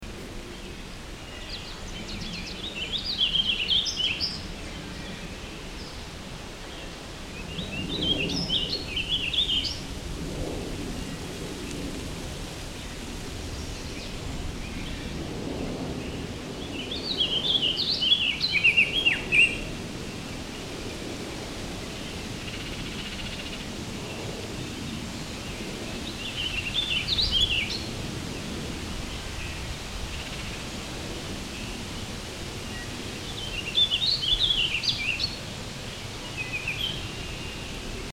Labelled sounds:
Warbling Vireo (Vireo gilvus)
- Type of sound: song
- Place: Montezuma NWR, New York, United States
- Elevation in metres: 120
- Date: 2018-06-15 07:00